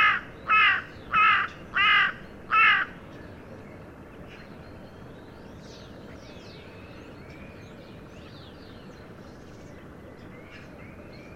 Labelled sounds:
Carrion Crow (Corvus corone)
- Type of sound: call